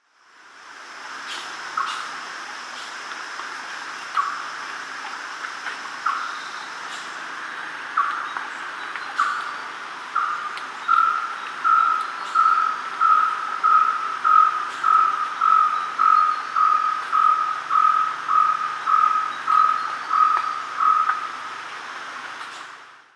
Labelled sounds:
Flame-fronted Barbet (Psilopogon armillaris)
- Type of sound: call
- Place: Gunung Halimun NP, West Java, Indonesia
- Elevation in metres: 1300
- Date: 2015-02-11 09:00